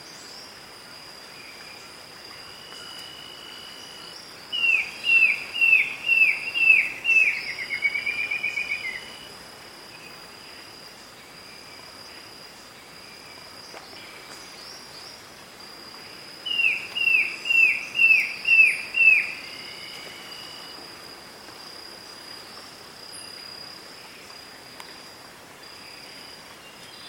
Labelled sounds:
Blue-lored Antbird (Percnostola immaculata)
- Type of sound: song